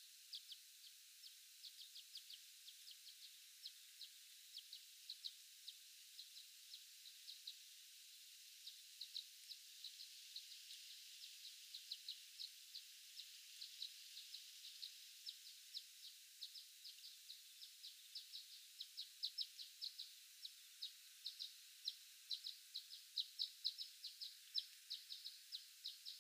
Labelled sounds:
Violet-green Swallow (Tachycineta thalassina)
- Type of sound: flight dawn song